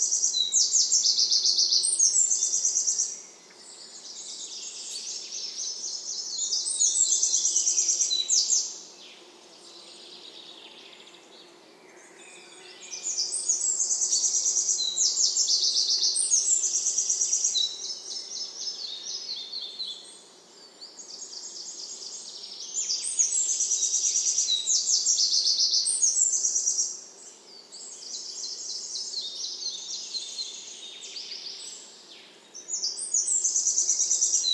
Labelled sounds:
Eurasian Wren (Troglodytes troglodytes)
- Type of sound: song